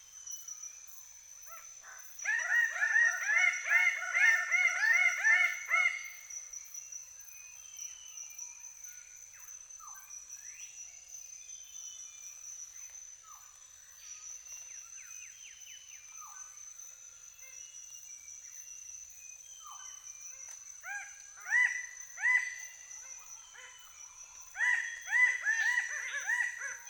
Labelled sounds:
Red Bird-of-paradise (Paradisaea rubra)
- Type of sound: song